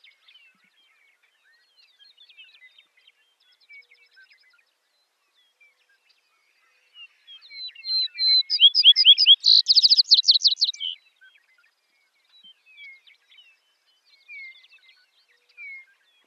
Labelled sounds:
Vesper Sparrow (Pooecetes gramineus)
- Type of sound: song